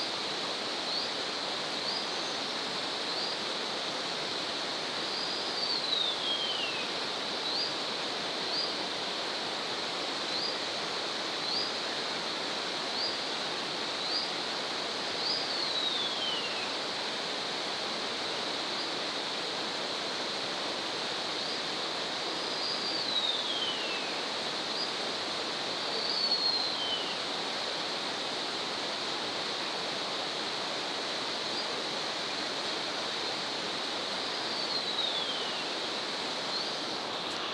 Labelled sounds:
Tawny Fish Owl (Ketupa flavipes)
- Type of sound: call